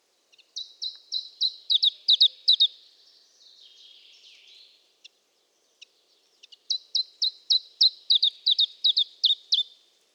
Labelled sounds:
Iberian Chiffchaff (Phylloscopus ibericus)
- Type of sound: song
- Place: Fontainebleau, Seine-et-Marne, Île-de-France, France
- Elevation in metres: 130
- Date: 2020-05-18 06:00